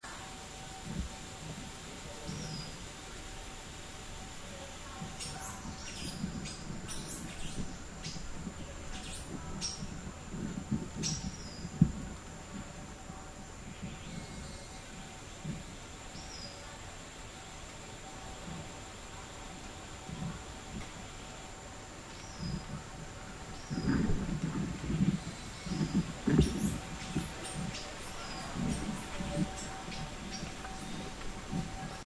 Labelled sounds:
Black-throated Hermit (Phaethornis atrimentalis)
- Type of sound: song
- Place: Puerto Lopez, Rio Humea (meta), Colombia
- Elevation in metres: 102
- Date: 2010-10-07 7:11